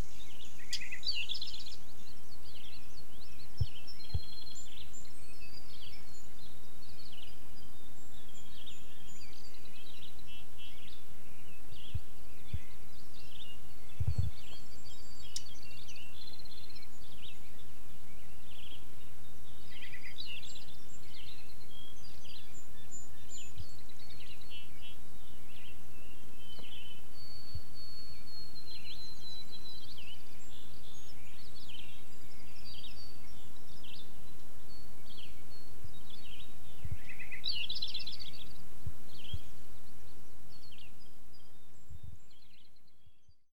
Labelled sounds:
Lincoln's Sparrow (Melospiza lincolnii)
- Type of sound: song